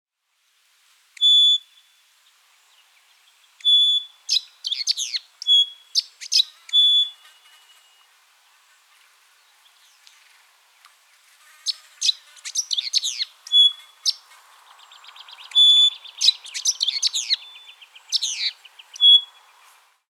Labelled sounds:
Black Honeyeater (Sugomel niger)
- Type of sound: song
- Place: Nombinnie Nature Reserve, New South Wales, Australia
- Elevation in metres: 160
- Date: 2021-10-08 08:30